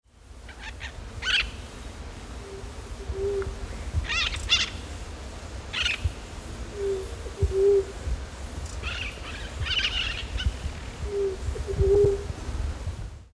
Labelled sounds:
Yungas Dove (Leptotila megalura)
- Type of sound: song
- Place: Jujuy: 1 km N PN Calilegua: Bananal, Argentina
- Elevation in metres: 600
- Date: 2000-02-19 16:45
- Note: Tape ref. (B 154-164)